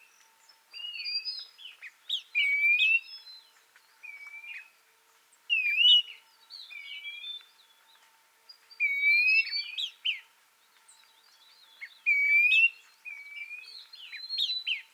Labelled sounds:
Streaked Wren-Babbler (Gypsophila brevicaudata)
- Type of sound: song